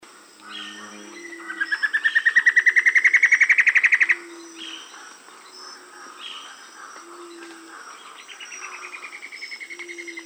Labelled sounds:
Plumbeous Antbird (Myrmelastes hyperythrus)
- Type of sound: duet, song
- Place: Reserva Extrativista Alto Juruá. Foz do Breu, Brazil
- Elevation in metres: 230
- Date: 1999-09-12 05:45
- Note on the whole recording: Terra firme forest edge. Pair (male louder, rising; female quieter, falling)